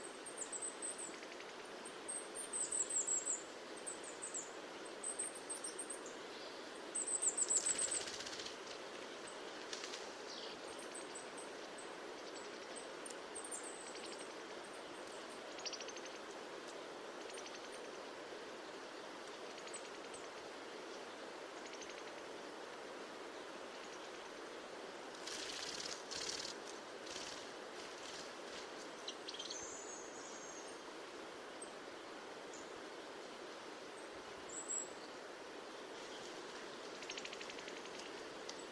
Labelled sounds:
Hazel Grouse (Tetrastes bonasia)
- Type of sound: call